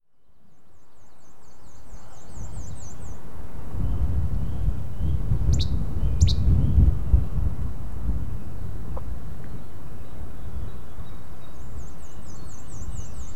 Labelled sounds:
Least Flycatcher (Empidonax minimus)
- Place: Buckskin Road, West end, Canada
- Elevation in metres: 20
- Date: 2020-05-22 07:43